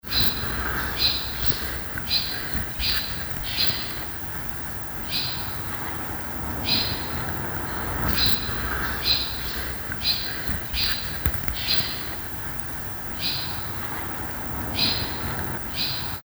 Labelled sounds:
American Cliff Swallow (Petrochelidon pyrrhonota)
- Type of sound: call, flight call
- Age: adult
- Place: Quilicura, Santiago Province, Santiago Metropolitan Region, Chile
- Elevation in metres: 480
- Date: 2021-01-05 12:30